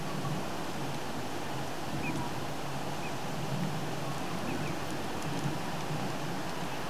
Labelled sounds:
Eurasian Dotterel (Charadrius morinellus)
- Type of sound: nocturnal flight call
- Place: Sare, Pyrénées-Atlantiques, Nouvelle-Aquitaine, France
- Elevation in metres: 440
- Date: 2022-09-12 23:09
- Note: Projet Vol de nuit - LPO